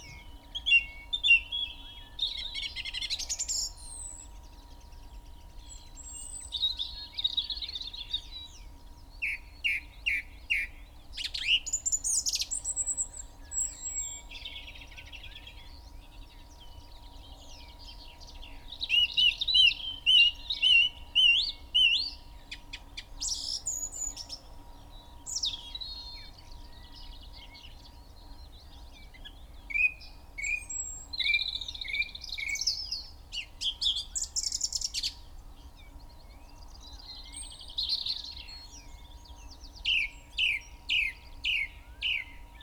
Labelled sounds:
Song Thrush (Turdus philomelos)
- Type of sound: song